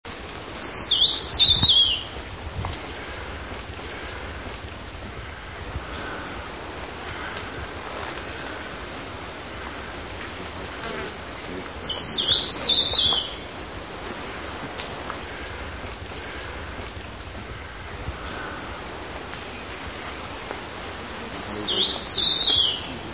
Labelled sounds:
Grey-throated Chat (Granatellus sallaei)
- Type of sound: song
- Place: Intersection Sylvester road/Bajo Trail, Chan Chich, Belize
- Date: 2005-03-28